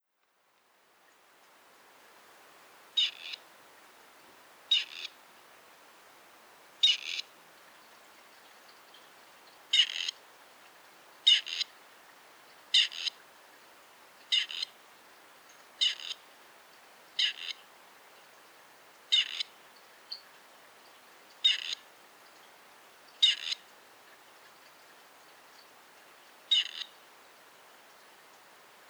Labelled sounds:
Grey Partridge (Perdix perdix)
- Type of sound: song
- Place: Laeva, Tartu, Tartu maakond, Estonia
- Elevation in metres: 40
- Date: 2021-04-02 05:30